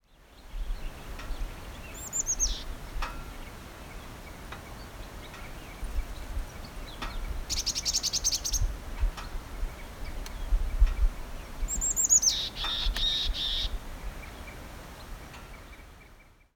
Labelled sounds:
Mountain Chickadee (Poecile gambeli)
- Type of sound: call
- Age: adult
- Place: Pinewood Springs, Larimer County, Colorado, United States
- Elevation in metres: 2000
- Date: 2020-04-09 13:39
- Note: natural vocalization from Ponderosa Pines